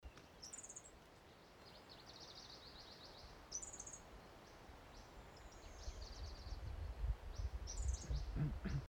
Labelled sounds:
Gansu Leaf Warbler (Phylloscopus kansuensis)
- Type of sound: call
- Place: Lianhua Mountain Gansu Province, China
- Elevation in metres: 3000
- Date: 2022-06-28 6:48